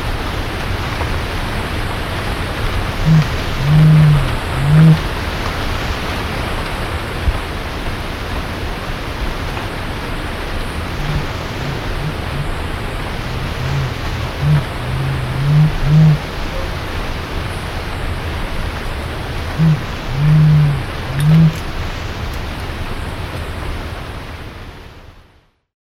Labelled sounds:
Helmeted Curassow (Pauxi pauxi)
- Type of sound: song